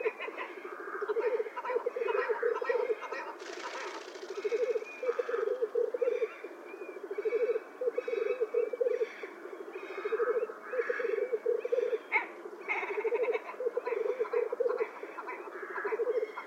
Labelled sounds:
Black Grouse (Lyrurus tetrix)